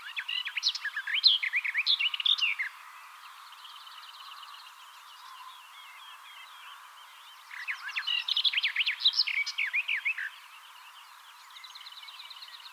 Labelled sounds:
Barred Warbler (Curruca nisoria)